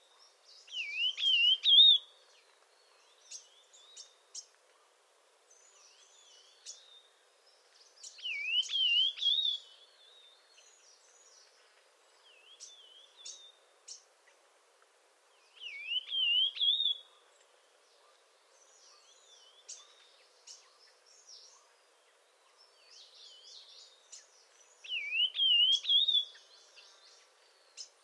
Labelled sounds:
Bar-throated Minla (Actinodura strigula)
- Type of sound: call
- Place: Doi Inthanon National Park, Chiang Mai, Thailand
- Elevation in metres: 1600
- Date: 2015-02-21 10:30